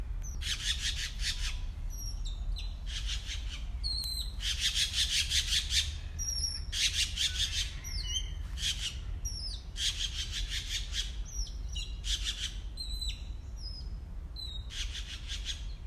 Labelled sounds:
Red-billed Blue Magpie (Urocissa erythroryncha)
- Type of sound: call
- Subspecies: erythroryncha
- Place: Hangzhou Botanical Garden, Plant Classification Area (植物分类区), China
- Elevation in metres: 20
- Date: 2018-03-25 09:00